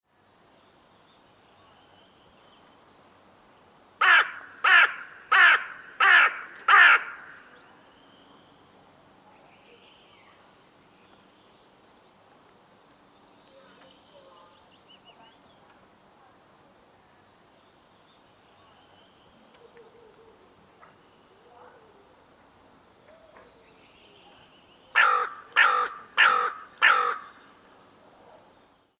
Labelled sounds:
Hooded Crow (Corvus cornix)
- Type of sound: call
- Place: Vestvågøy, Nordland, Norway
- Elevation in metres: 20
- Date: 2018-06-02